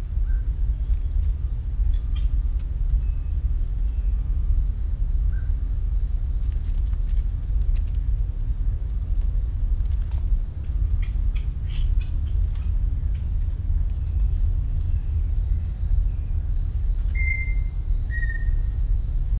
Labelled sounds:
Black-faced Antthrush (Formicarius analis)
- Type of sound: song